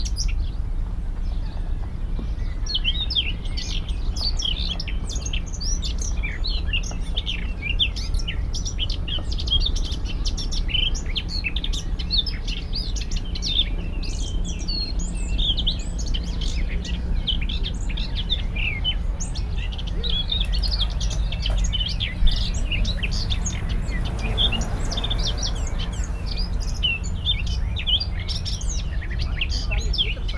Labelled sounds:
Eurasian Blackcap (Sylvia atricapilla)
- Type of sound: song